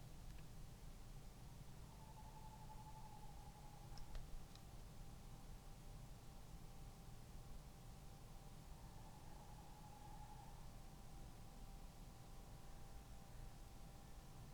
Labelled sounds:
Tawny Owl (Strix aluco)